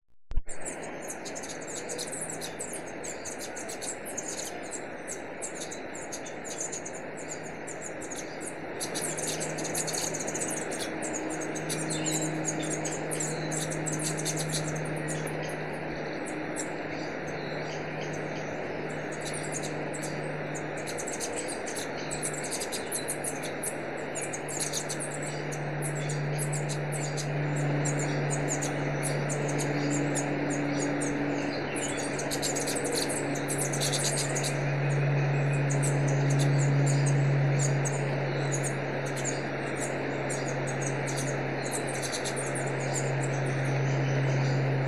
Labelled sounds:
Flame-faced Tanager (Tangara parzudakii)
- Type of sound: call, song
- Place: Distrito Metropolitano de Quito, Pichincha, Ecuador
- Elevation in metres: 1600
- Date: 2013-01-25 10:00